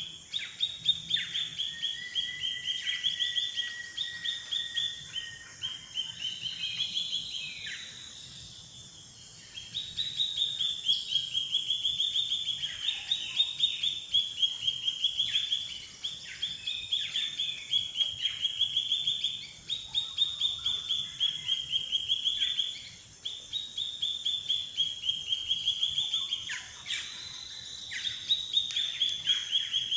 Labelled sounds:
Scaly-throated Leaftosser (Sclerurus guatemalensis)
- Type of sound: song